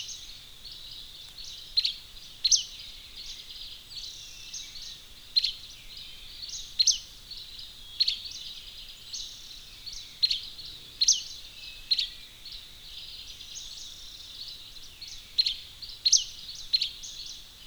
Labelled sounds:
Buff-breasted Flycatcher (Empidonax fulvifrons)
- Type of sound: dawn song